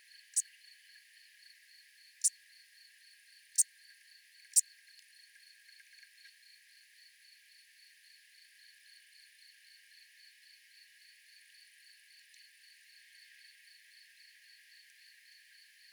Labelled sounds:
Schmidt's Marbled Bush-cricket (Eupholidoptera schmidti)
- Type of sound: calling song